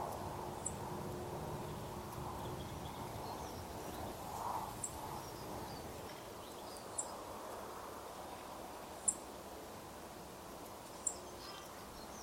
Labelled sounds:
Song Thrush (Turdus philomelos)
- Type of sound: call
- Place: Aardlapalu, Haaslava Parish, Tartu County, Estonia
- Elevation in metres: 40
- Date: 2016-08-27 06:00
- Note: Not sure about the ID